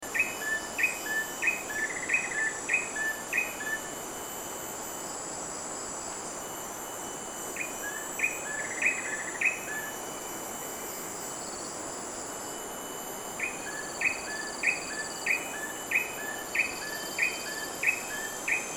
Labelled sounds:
Rufous-tailed Tailorbird (Orthotomus sericeus)
- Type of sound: response to playback
- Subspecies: hesperius
- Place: Perak; Bukit Kinta, Sungai Pacat, Malaysia
- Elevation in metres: 150
- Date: 2009-11-23 08:40
- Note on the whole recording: Same birds as on XC96639, 96642. Song length seems to be longer in response to playback - up to 10s or more.Bird(s) singing from low levels in degraded forest and bamboo